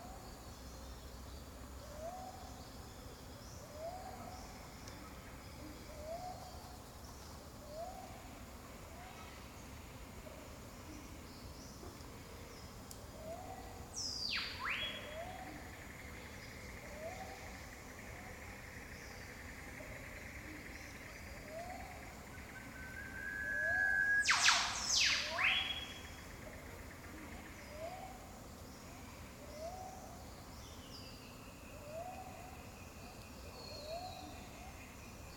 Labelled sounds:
Brown Cuckoo-Dove (Macropygia phasianella)
- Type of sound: call, song
- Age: adult
- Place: Jollys Lookout, Moreton Bay Region, Queensland, Australia
- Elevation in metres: 380
- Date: 2021-03-10 07:30
- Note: Bird unseen, but seen previously same day. Rainforest habitat. Removed some unnecessary length. Wompoo Fruit-dove 'coughs' a couple of times in background during recording